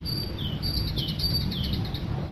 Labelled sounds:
Sardinian Warbler (Curruca melanocephala)
- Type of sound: alarm call
- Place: Villaga, Provincia di Vicenza, Veneto, Italy
- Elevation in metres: 90
- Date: 2019-02-19 10:00